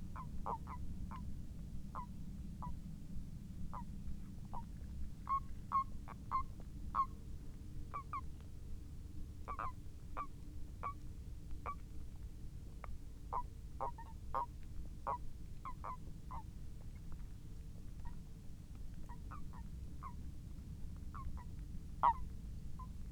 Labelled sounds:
Common Toad (Bufo bufo)
- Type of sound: advertisement call